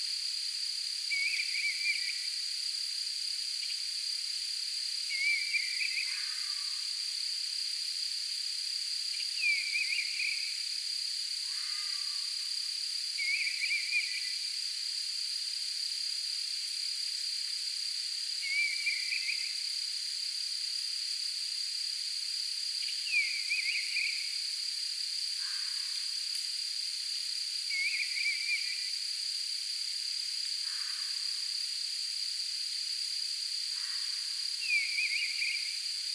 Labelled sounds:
Eastern Bluebird (Sialia sialis)
- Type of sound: call
- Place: Hendrix Habitat - Fairview, Williamson County, Tennessee, United States
- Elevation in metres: 260
- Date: 2020-06-20 04:30
- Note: Recorded unattended with AudioMoth